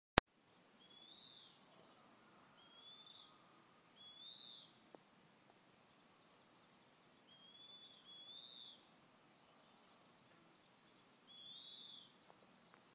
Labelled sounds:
Western Wood Pewee (Contopus sordidulus)
- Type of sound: call
- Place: Bellingham, Whatcom County, Washington, United States
- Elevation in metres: 50
- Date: 2017-07-04 06:30
- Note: Nice visuals; two birds calling to one another